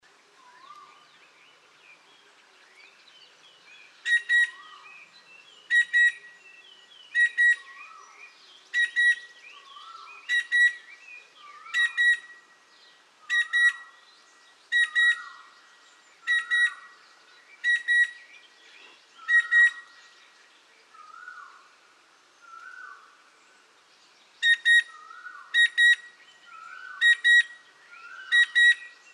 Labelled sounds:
Chestnut-winged Cuckoo (Clamator coromandus)
- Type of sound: call, song
- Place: Dongzhai Nature Reserve, Henan Province, China
- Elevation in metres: 125
- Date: 2018-05-11 09:00